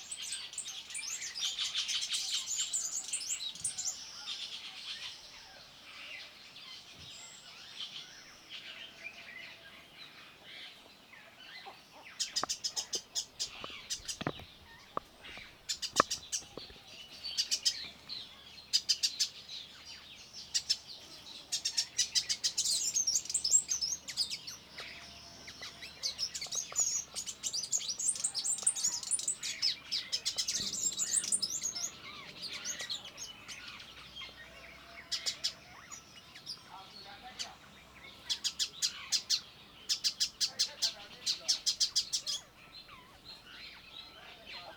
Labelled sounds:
Beautiful Sunbird (Cinnyris pulchellus)
- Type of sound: song